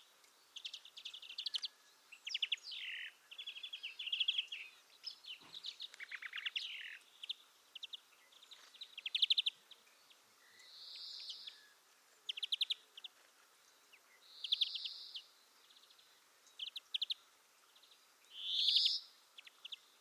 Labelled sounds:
European Greenfinch (Chloris chloris)